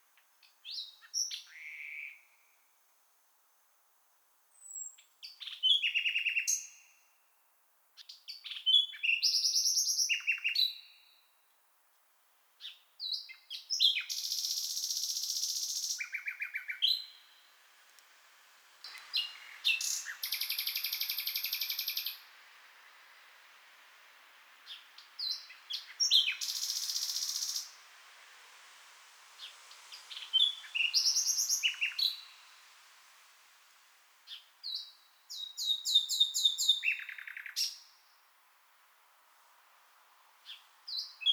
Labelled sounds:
Common Nightingale (Luscinia megarhynchos)
- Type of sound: song